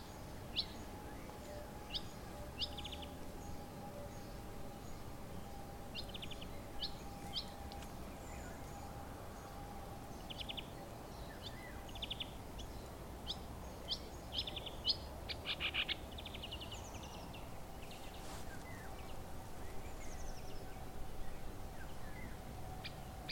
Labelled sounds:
Marsh Warbler (Acrocephalus palustris)